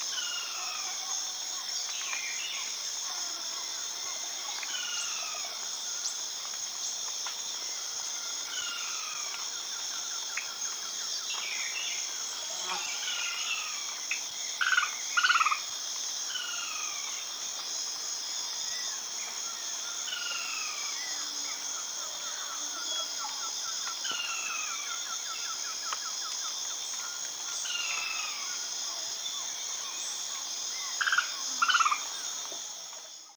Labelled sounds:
Rusty-fronted Tody-Flycatcher (Poecilotriccus latirostris)